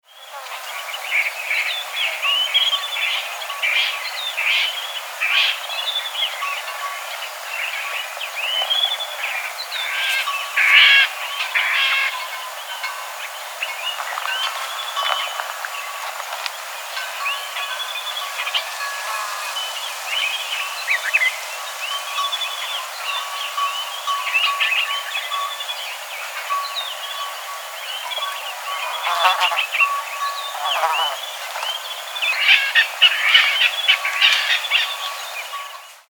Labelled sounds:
Scaly Spurfowl (Pternistis squamatus)
- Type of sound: call
- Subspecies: schuetti
- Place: Gembe Foothills, Kenya
- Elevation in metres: 1445
- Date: 2017-03-26 15:00
- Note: Cleanest repetition at 0:31